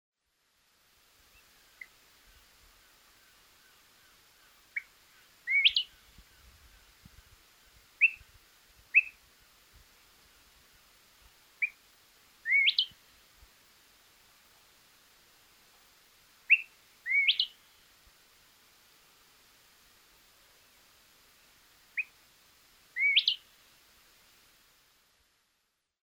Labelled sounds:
Fire-eyed Diucon (Pyrope pyrope)
- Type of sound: song
- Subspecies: pyrope
- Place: Argentina Parque Nacional Lanin (Malleo), Neuquen, Argentina
- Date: 2004-02-05